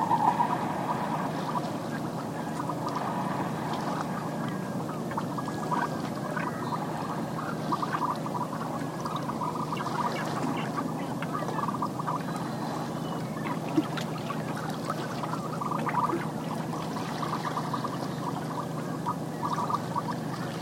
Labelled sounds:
Surf Scoter (Melanitta perspicillata)
- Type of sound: call